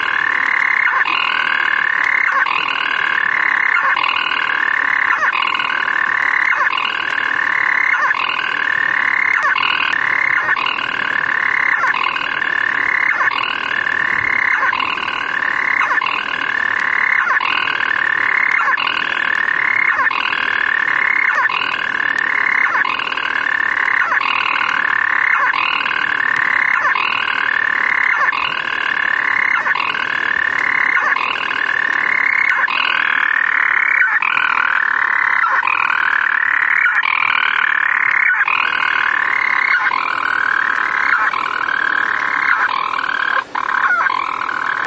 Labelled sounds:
European Storm Petrel (Hydrobates pelagicus)
- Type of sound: song
- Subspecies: melitensis
- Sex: male
- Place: Filfla, Malta
- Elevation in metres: 10
- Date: 2012-06-07 23:30
- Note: Song of a male in its nest in boulder scree without vegetation. Soundfile is cut out from a longer song sequence. Soundfile modifed by high pass filter (set at 800Hz) and normalisation. Noise of birds' movements and waves in the background